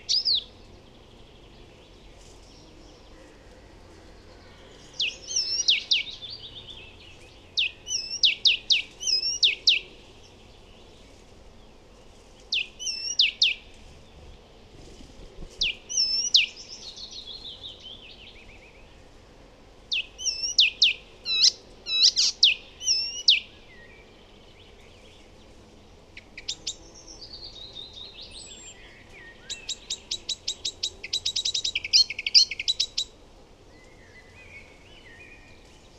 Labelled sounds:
Icterine Warbler (Hippolais icterina)
- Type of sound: song